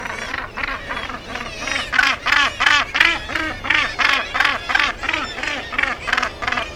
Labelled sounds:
Northern Gannet (Morus bassanus)
- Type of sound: call, flight call
- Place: Scarborough District (near Bempton), East Riding of Yorkshire, England, United Kingdom
- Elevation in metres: 60
- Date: 2017-05-24 05:55
- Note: Gannet calls ... not filtered ... open lavalier mics on T bar fastened to fishing landing net pole ... background noise and some windblast